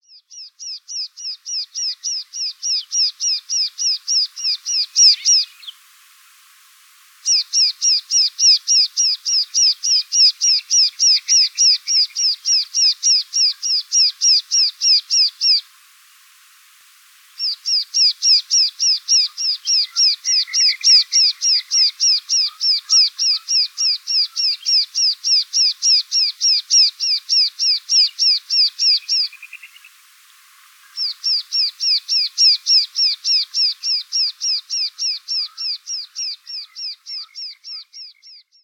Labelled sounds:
Rufous-eared Warbler (Malcorus pectoralis)
- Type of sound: call
- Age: adult
- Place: City of Matlosana (near Dominion Reefs), Southern DC, North West, South Africa
- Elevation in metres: 1500
- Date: 2021-09-11 06:00
- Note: In area covered in Bankrotbos (Galenia africana)